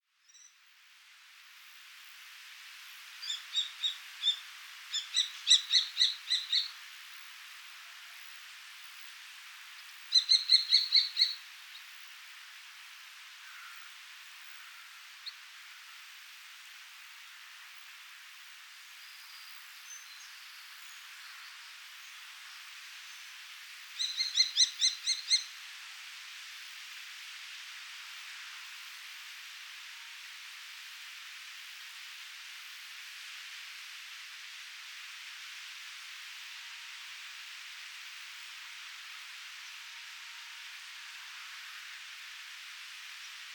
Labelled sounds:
Common Kestrel (Falco tinnunculus)
- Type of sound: begging call
- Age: juvenile
- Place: Brummen, Brummen, Gelderland, Netherlands
- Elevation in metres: 10
- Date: 2019-07-18 11:00
- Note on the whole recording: Three juvenile species high up in a tree